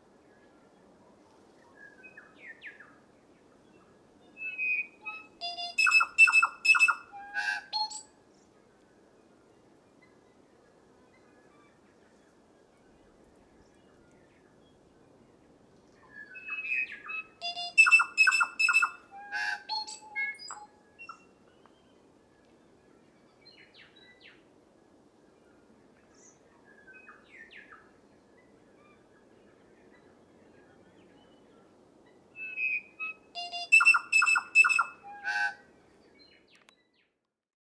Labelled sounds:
Tui (Prosthemadera novaeseelandiae)
- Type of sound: song